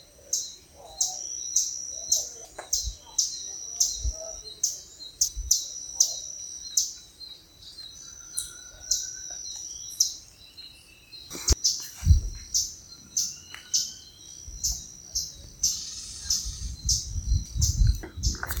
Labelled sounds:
Worm-eating Warbler (Helmitheros vermivorum)
- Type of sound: call
- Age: adult
- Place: Near Lake Arenal, Alajuela, Costa Rica
- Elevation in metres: 600
- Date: 2022-01-16 09:00